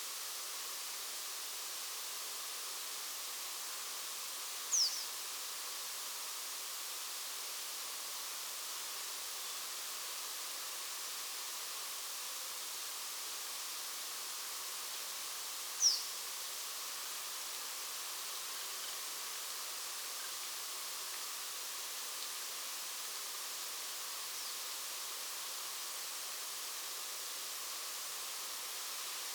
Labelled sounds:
Common Reed Bunting (Emberiza schoeniclus)
- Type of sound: nocturnal flight call
- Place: Premià de Mar, Spain
- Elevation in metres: 0
- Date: 2021-11-09 04:30